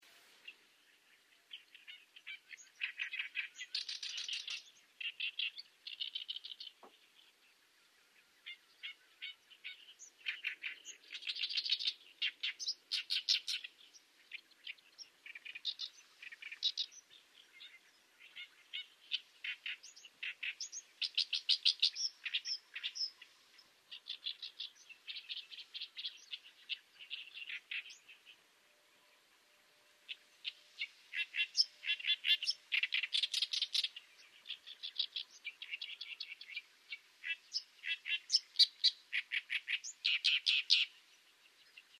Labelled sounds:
Oriental Reed Warbler (Acrocephalus orientalis)
- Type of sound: song
- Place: Qingcao Sha Reservoir, Shanghai, Shanghai, China
- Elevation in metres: 0
- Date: 2018-05-15 08:00